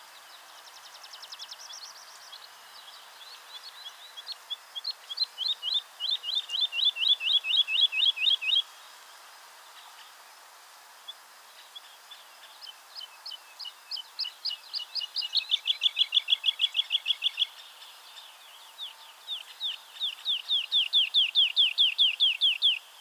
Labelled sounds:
Woodlark (Lullula arborea)
- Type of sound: song